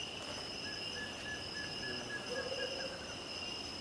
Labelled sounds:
Plain Antvireo (Dysithamnus mentalis)
- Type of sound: song
- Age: adult
- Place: PN Iguacu, Parana state, Brazil
- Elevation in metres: 220
- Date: 2023-11-22 9:00
- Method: in the hand